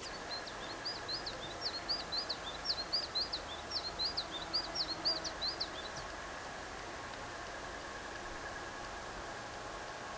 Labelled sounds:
Common Chiffchaff (Phylloscopus collybita)
- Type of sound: song